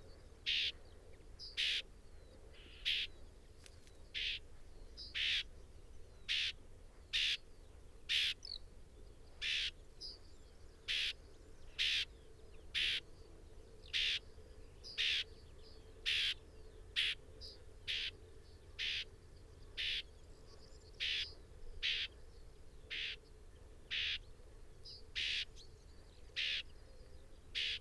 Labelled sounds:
Common Whitethroat (Curruca communis)
- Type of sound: call